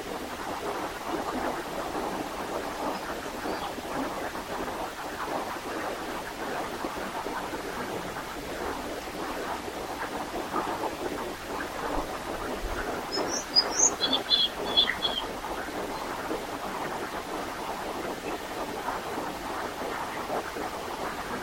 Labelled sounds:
Semicollared Flycatcher (Ficedula semitorquata)